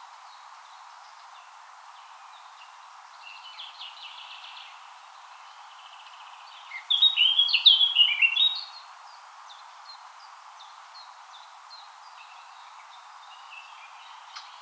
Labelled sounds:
Eurasian Blackcap (Sylvia atricapilla)
- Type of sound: song